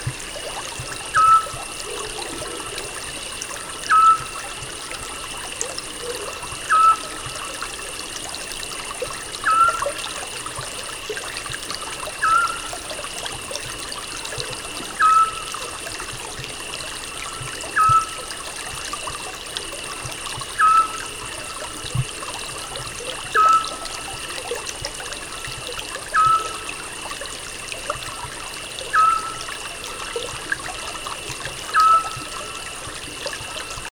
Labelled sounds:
Eurasian Scops Owl (Otus scops)
- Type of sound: song